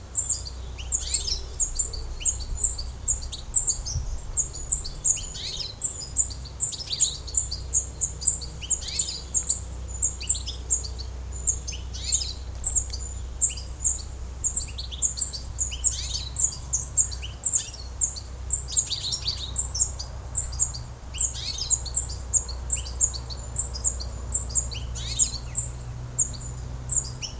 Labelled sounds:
European Goldfinch (Carduelis carduelis)